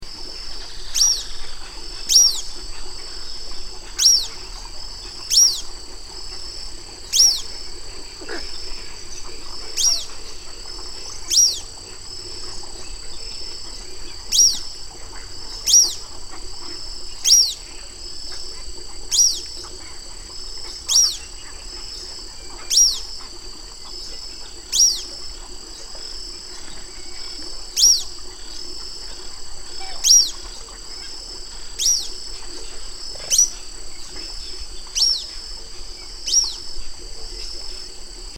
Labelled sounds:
Social Flycatcher (Myiozetetes similis)
- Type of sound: call
- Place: Reserva Ecológica de Guapi Açu (REGUA), RJ, Brazil
- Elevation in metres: 30
- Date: 2014-09-08 17:35
- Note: Calls from bird near wetlands at sunset